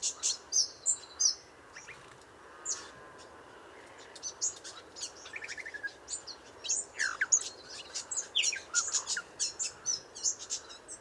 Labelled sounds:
Brown Thornbill (Acanthiza pusilla)
- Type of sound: call